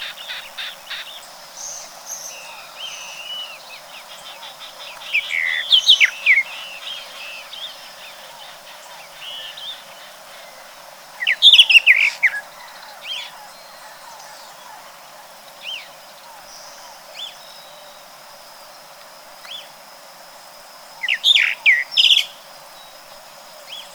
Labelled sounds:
Tropical Mockingbird (Mimus gilvus)
- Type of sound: song